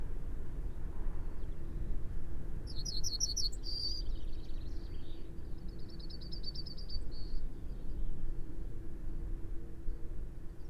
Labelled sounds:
Yellowhammer (Emberiza citrinella)
- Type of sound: song
- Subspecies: citrinella
- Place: Great Britain (near Helperthorpe), North Yorkshire, England, United Kingdom
- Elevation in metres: 80
- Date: 2019-02-18 06:22